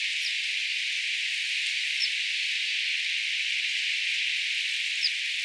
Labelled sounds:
Citrine Wagtail (Motacilla citreola)
- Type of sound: call
- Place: Baikal Ringing Station, Tankhoy, Irkutsk, Russian Federation
- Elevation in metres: 440
- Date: 2018-05-19 07:44